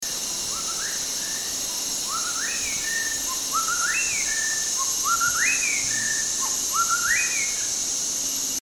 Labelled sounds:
White-crowned Shama (Copsychus stricklandii)
- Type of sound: song
- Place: Rainforest Discovery Center, Sepilok, Sabah, Borneo, Malaysia
- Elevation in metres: 45
- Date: 2009-10-13 10:00